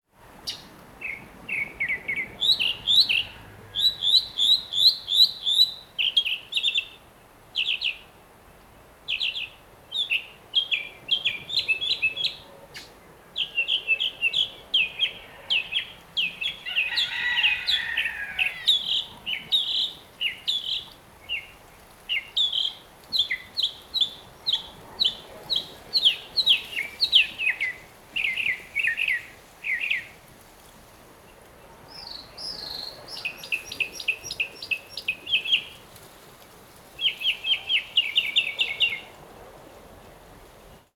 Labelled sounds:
Northern Mockingbird (Mimus polyglottos)
- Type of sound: imitation, song, subsong
- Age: adult
- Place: Harbor Island (near Dunmore Town), Harbour Island, Bahamas
- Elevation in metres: 20
- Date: 2018-05-20 13:00
- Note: Rode NT2. Grassy area near water, song variations and imitations